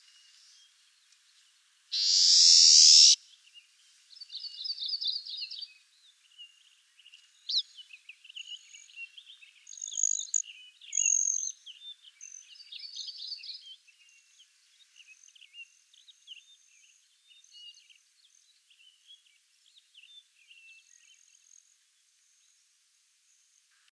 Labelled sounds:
Townsend's Solitaire (Myadestes townsendi)
- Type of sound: flight song